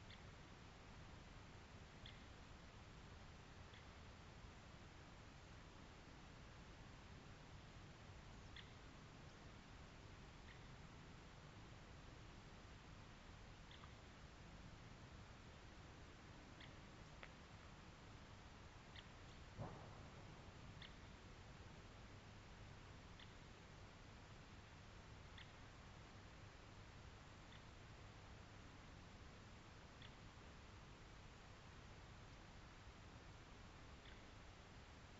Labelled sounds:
Eurasian Three-toed Woodpecker (Picoides tridactylus)
- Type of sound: call